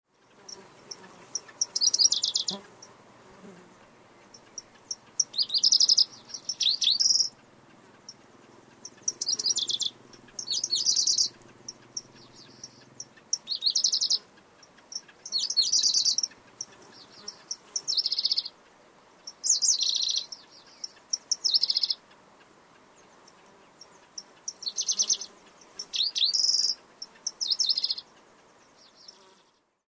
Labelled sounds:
Yellow-streaked Warbler (Phylloscopus armandii)
- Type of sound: song
- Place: Nangchen, Qinghai Sheng, China
- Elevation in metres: 3600
- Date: 2010-06-25 13:00